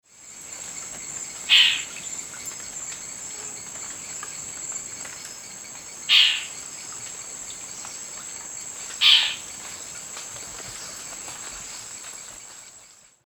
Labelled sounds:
Blackish Antbird (Cercomacroides nigrescens)
- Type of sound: call
- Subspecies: nigrescens
- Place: Ouanary aircraft and digue, French Guiana
- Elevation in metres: 2
- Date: 2010-04-13